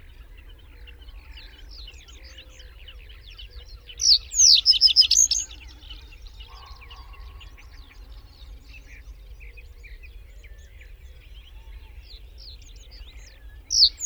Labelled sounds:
Common Reed Bunting (Emberiza schoeniclus)
- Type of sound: song